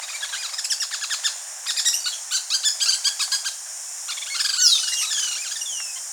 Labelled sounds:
Rose-throated Becard (Pachyramphus aglaiae)
- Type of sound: call, song
- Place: La Ensenada Lodge, Puntarenas, Costa Rica
- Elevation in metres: 20
- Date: 2022-04-24 10:30